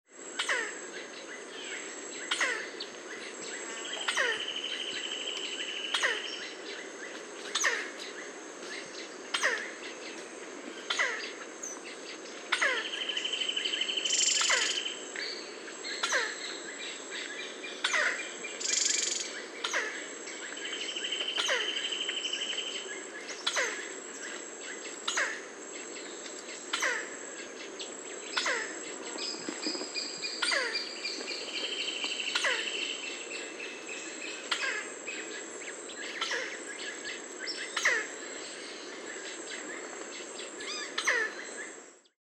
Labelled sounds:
Red-necked Woodpecker (Campephilus rubricollis)
- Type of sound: call
- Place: Mozeskreek area, W Suriname, Suriname
- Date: 2014-03-13 11:00